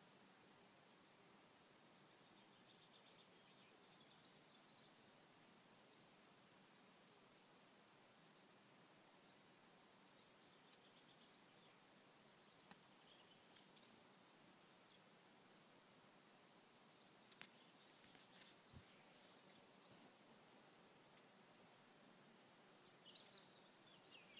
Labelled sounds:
Cirl Bunting (Emberiza cirlus)